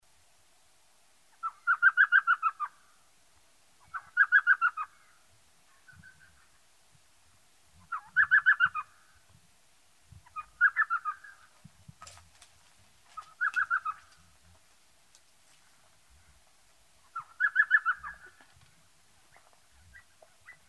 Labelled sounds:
Elf Owl (Micrathene whitneyi)
- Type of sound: song
- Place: Portal, Cochise County, Arizona, United States
- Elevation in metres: 1500
- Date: 2013-05-15 22:00